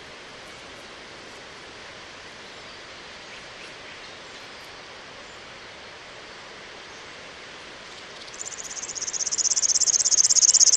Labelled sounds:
River Warbler (Locustella fluviatilis)
- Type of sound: song